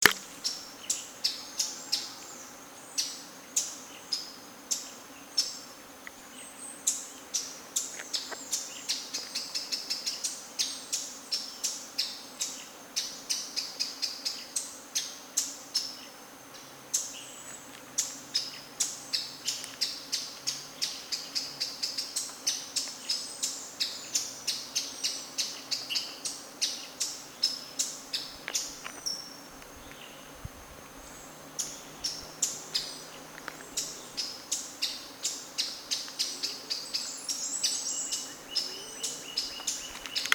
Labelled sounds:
Moheli Brush Warbler (Nesillas mariae)
- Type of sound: song
- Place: Fomboni, Fomboni, Mohéli, Comoros
- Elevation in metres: 60
- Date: 2017-10-02 16:30